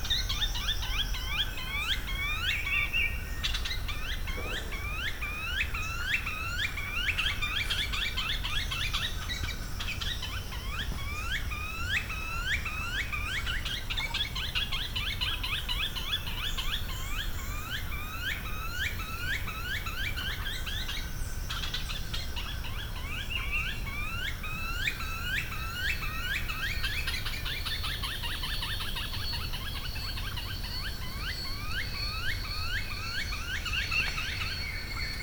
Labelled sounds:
Northern Barred Woodcreeper (Dendrocolaptes sanctithomae)
- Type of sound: song